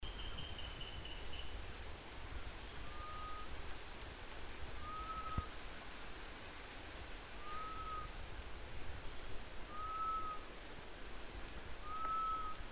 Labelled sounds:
Tawny-faced Quail (Rhynchortyx cinctus)
- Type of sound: call
- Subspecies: cinctus
- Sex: male
- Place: Altos del Torreón, Altos de Cerro Azul, Panama
- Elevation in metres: 800
- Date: 2016-06-13 11:00
- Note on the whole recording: Just off Calle Maipo trail, on ridge top. Called from stationary position. This series of single notes lasted 3 minutes in all and followed on immediately from the sequence at XC321486, but given at much lower volume